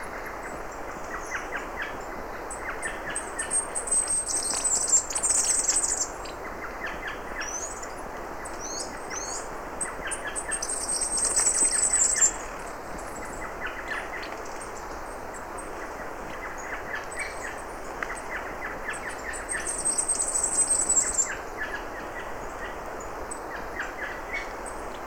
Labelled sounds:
Masked Flowerpiercer (Diglossa cyanea)
- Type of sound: song